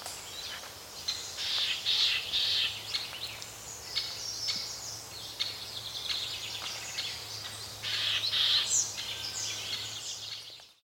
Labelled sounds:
Algerian Nuthatch (Sitta ledanti)
- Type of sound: call